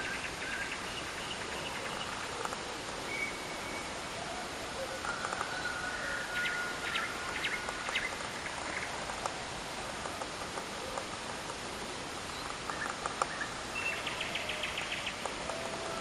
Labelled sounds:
Thrush Nightingale (Luscinia luscinia)
- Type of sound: song